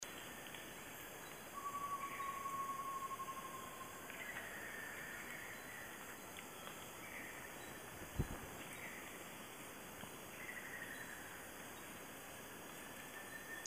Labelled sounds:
Amazonian Pygmy Owl (Glaucidium hardyi)
- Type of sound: song
- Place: Almeirim/Pará, Brazil
- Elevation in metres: 80
- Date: 2011-07-29 05:30